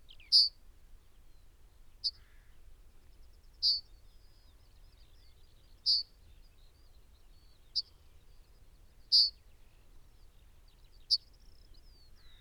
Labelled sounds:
Yellowhammer (Emberiza citrinella)
- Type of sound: call